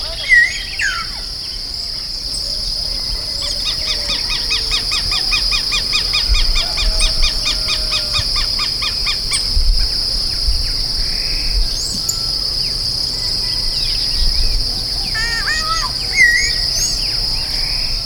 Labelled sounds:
Solitary Cacique (Cacicus solitarius)
- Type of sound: song
- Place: Carlos Pellegrini, Corrientes, Argentina
- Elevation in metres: 70
- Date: 2017-03-28 07:00